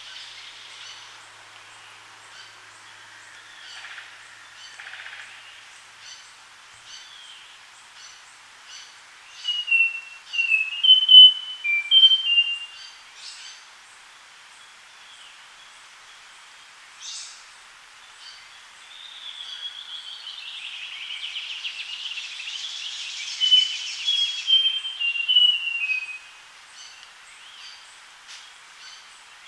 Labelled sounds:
Lesser Ground Robin (Amalocichla incerta)
- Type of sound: song